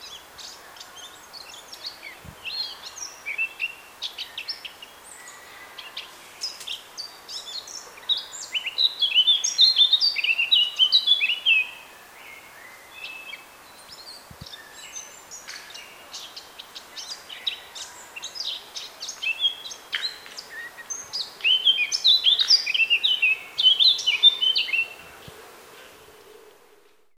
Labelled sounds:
Eurasian Blackcap (Sylvia atricapilla)
- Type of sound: song